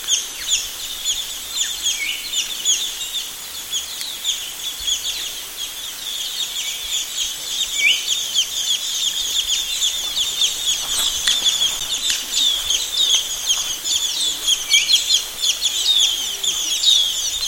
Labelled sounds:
Ashy-bellied White-eye (Zosterops citrinella)
- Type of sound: call
- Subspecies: albiventris
- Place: Leti Moa Lakor, Maluku Barat Daya, Maluku, Indonesia
- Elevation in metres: 90
- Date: 2014-10-14 16:30